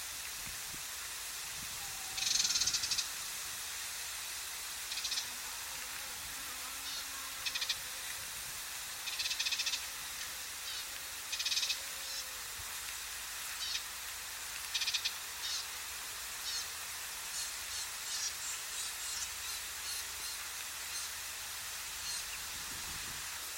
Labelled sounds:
Melodious Warbler (Hippolais polyglotta)
- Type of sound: begging call